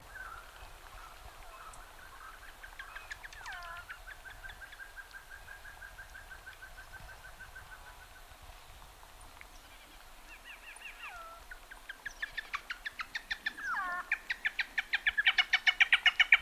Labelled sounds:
Mountain Quail (Oreortyx pictus)
- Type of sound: call, song
- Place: Mount Laguna, CA, United States
- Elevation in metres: 1400
- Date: 2007-02-21 12:10
- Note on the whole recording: ID certainty 100%. (Archiv. tape 501 side A track 145 seq. A)